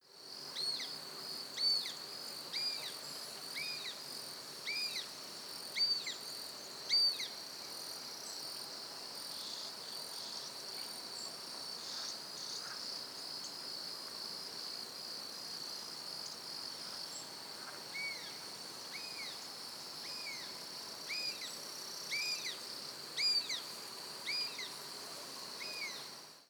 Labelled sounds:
Western Marsh Harrier (Circus aeruginosus)
- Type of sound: call
- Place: Yumurtalık Lagünleri Milli Parkı (Halep çamı ormanı), Adana, Turkey
- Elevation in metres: 0
- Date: 2020-12-13 15:55